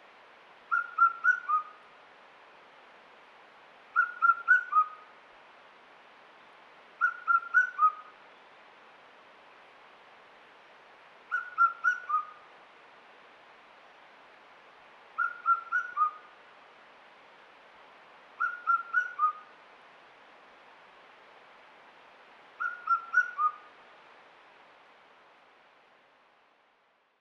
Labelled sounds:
Indian Cuckoo (Cuculus micropterus)
- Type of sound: song